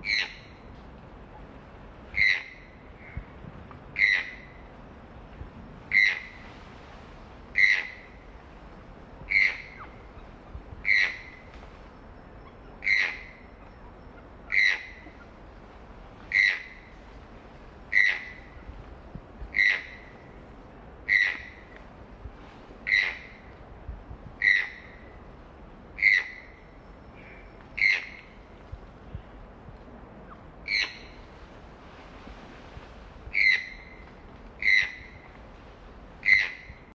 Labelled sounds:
Channel-billed Toucan (Ramphastos vitellinus)
- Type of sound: call